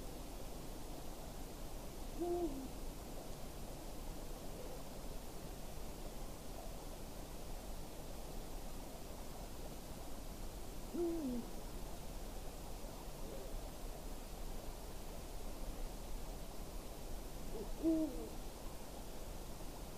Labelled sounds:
Eurasian Eagle-Owl (Bubo bubo)